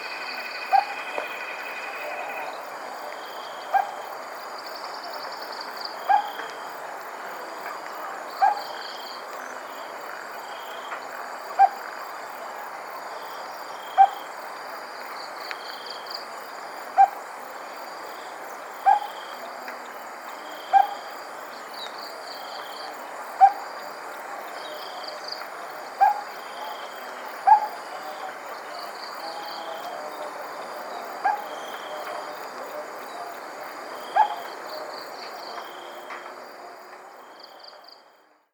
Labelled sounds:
Coppersmith Barbet (Psilopogon haemacephalus)
- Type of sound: call